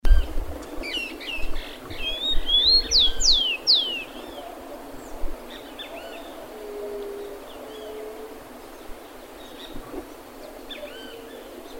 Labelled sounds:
Rufous-collared Sparrow (Zonotrichia capensis)
- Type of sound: song
- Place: Garça, São Paulo, Brazil
- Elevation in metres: 650
- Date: 2010-10-30 07:00